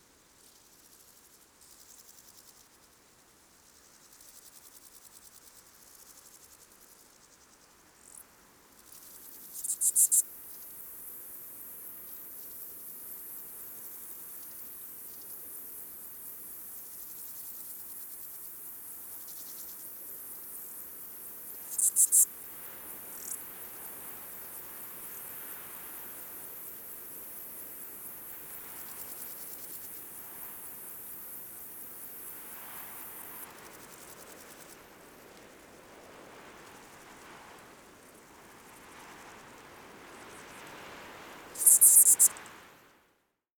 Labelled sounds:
Mieg's Saddle Bush-cricket (Neocallicrania miegii)
- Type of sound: calling song